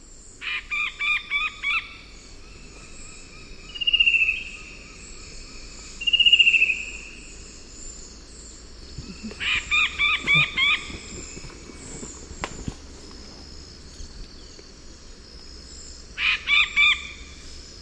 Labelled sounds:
Vogelkop Melidectes (Melidectes leucostephes)
- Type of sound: call
- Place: Syoubri, Arfak Mountains, Indonesia
- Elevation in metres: 1200
- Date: 2017-09-12 11:00